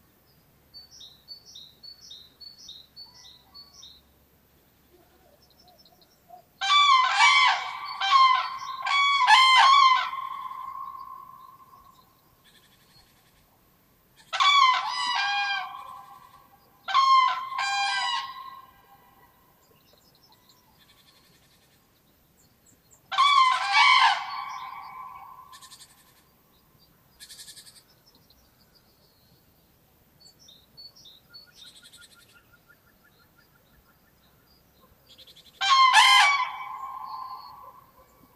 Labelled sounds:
Common Crane (Grus grus)
- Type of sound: call